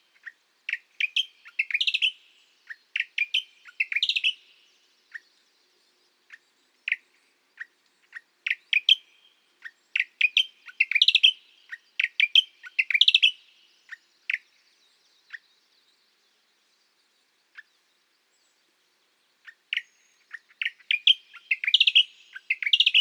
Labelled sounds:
Gray's Grasshopper Warbler (Helopsaltes fasciolatus)
- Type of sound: song
- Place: Bol'shaya Rechka, Irkutsky District, Irkutskaya oblast', Russian Federation
- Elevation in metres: 460
- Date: 2019-06-29 08:00